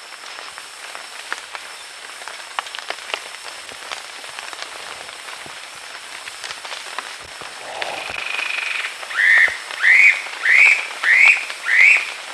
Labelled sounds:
Cryptic Treehunter (Cichlocolaptes mazarbarnetti)